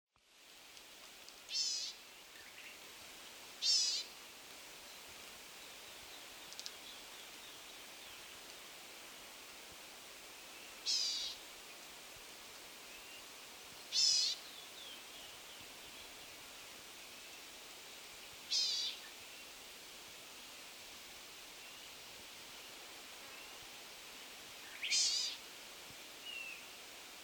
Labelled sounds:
Black-capped Gnatcatcher (Polioptila nigriceps)
- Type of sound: call
- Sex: female
- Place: Sycamore Canyon, Pajarito Mtns, Santa Cruz County, Arizona, United States
- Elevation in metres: 1100
- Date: 2009-07-18 08:54